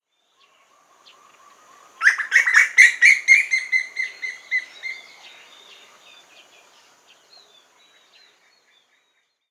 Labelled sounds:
Asian Koel (Eudynamys scolopaceus)
- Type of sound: call
- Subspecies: malayanus
- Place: Pong Ngam, Mae Sai District, Chiang Rai, Thailand
- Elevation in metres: 380
- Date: 2023-04-15 09:48